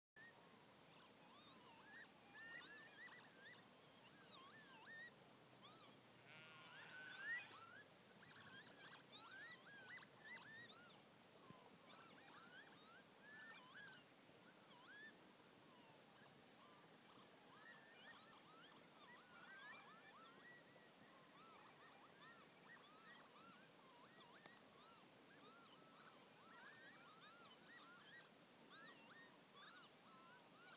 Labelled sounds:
Northern Lapwing (Vanellus vanellus)
- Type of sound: flight call, song
- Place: Isbister (near North Roe), Shetland Islands, Scotland, United Kingdom
- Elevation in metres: 20
- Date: 2019-03-08 12:08
- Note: Unmodified recording of birds 'singing' and calling whilst displaying; Curlew in background